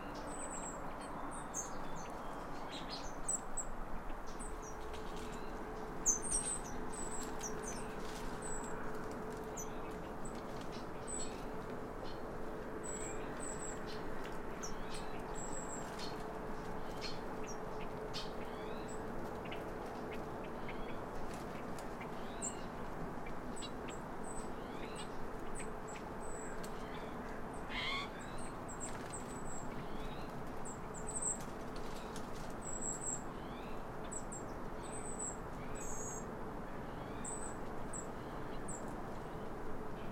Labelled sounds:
Golden-crowned Kinglet (Regulus satrapa)
- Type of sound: call